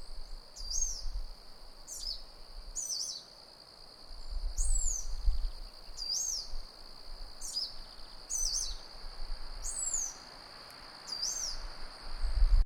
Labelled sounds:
White-naped Brushfinch (Atlapetes albinucha)
- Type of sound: song